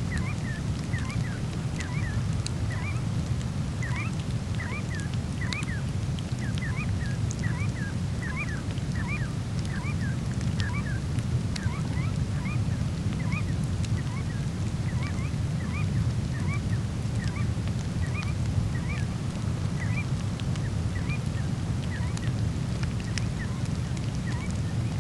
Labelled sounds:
Red Knot (Calidris canutus)
- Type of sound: nocturnal flight call